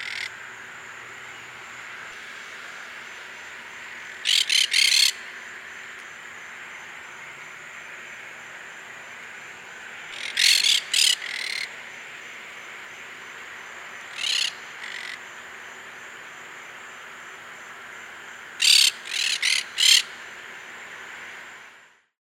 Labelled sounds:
Monk Parakeet (Myiopsitta monachus)
- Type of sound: call